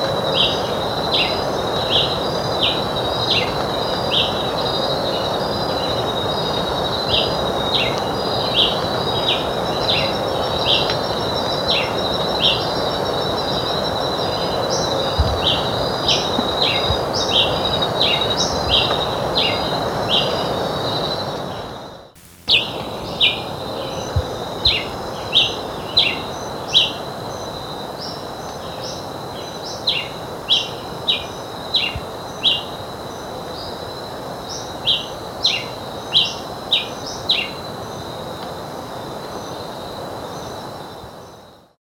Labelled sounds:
White-lined Tanager (Tachyphonus rufus)
- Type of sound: dawn song